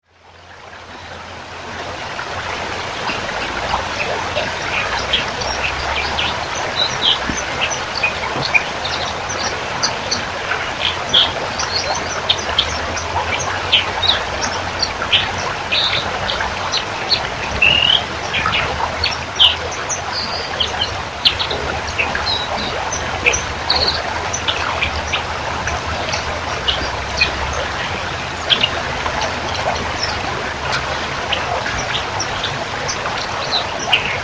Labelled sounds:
White-throated Dipper (Cinclus cinclus)
- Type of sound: song
- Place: Zlatinata, Strelcha, Pazardzhik Province, Bulgaria
- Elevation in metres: 480
- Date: 2016-02-06 17:15